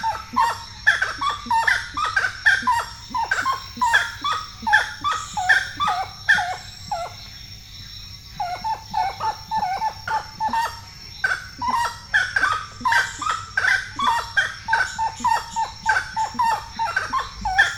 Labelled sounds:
Grey-cowled Wood Rail (Aramides cajaneus)
- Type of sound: song